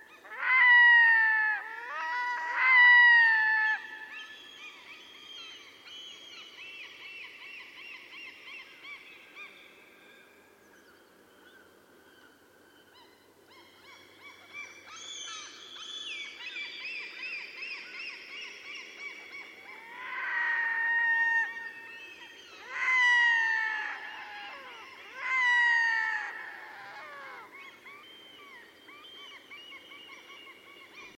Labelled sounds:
Red-throated Loon (Gavia stellata)
- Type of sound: call